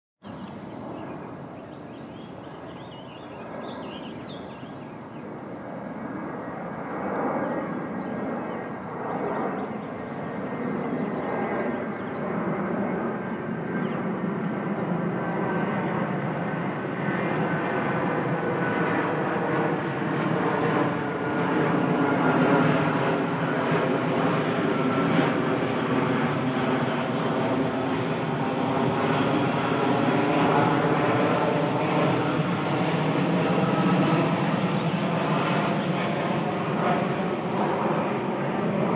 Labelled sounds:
Warbling Vireo (Vireo gilvus)
- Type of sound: song
- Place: Southaven, DeSoto County, Mississippi, United States
- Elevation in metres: 110
- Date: 2015-04-22 08:30
- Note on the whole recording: Heard singing but could not locate in tree